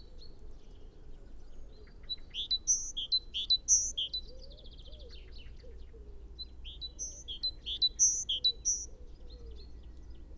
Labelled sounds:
Great Tit (Parus major)